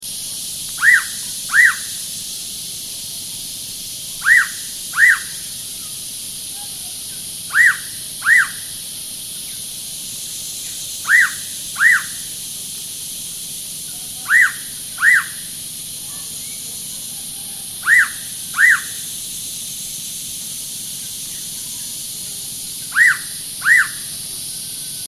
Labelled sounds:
Hooded Pitta (Pitta sordida)
- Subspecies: palawanensis
- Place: Near Sabang, Palawan, Philippines
- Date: 2009-04-26 16:00